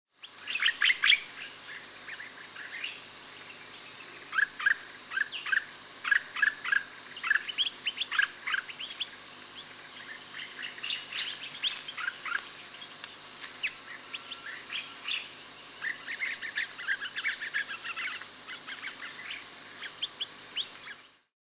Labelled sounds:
Asian Red-eyed Bulbul (Pycnonotus brunneus)
- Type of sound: call
- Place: Deremakot forest reserve, Sabah, Borneo, Malaysia
- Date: 2017-02-08 15:30